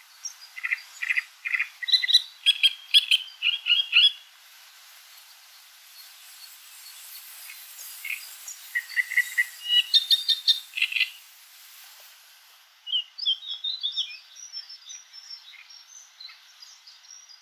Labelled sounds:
Great Reed Warbler (Acrocephalus arundinaceus)
- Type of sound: song